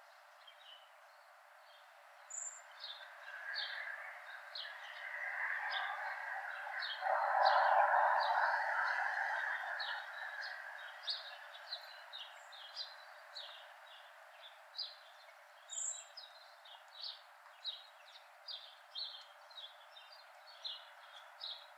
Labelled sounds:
Common Blackbird (Turdus merula)
- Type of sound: call